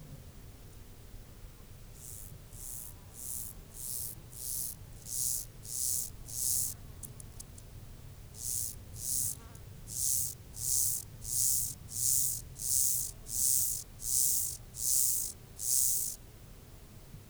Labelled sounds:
Mottled Grasshopper (Myrmeleotettix maculatus)
- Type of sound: calling song
- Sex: male
- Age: adult
- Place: Bretagne, Crozon, S. Tromel, France
- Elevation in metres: 60
- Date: 1992-07-26 12:30
- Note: Cirlgors in achtergrond, social: m